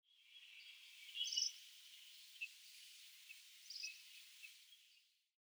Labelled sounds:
Swinhoe's Minivet (Pericrocotus cantonensis)
- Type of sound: call
- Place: Tianlin Community, Shanghai, China
- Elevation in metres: 10
- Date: 2021-05-20 07:00